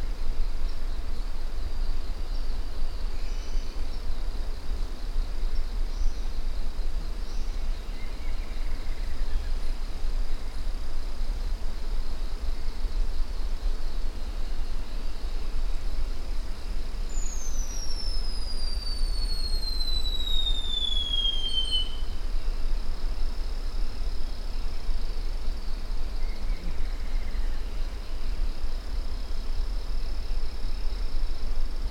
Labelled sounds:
Sharpbill (Oxyruncus cristatus)
- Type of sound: song